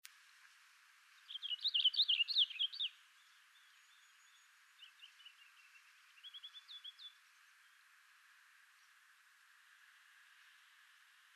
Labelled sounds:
Cassin's Finch (Haemorhous cassinii)
- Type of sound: song
- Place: Wheeler Peak CG, Great Basin NP, Nevada, United States
- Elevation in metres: 3000
- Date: 2018-06-07 16:42
- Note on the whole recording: female-plumaged bird, presumably a one-year-old male, singing from an exposed perch on top of a 15m dead conifer (C); interval shortened at 5:33 by 40 minutes, apparently the same bird on the same perch, with less wind, generally louder and cleaner (A)